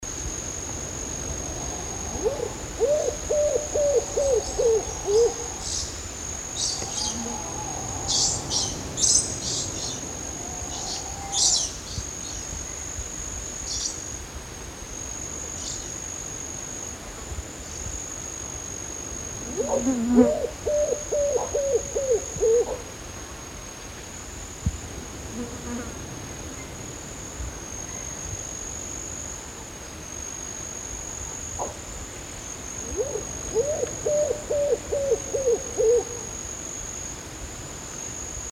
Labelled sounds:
Island Imperial Pigeon (Ducula pistrinaria)
- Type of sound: song
- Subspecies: pistrinaria
- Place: Ranongga, Western Province, Solomon Islands
- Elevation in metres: 150
- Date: 2006-12-15 07:15
- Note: Not seen. Tape ref. B 550-558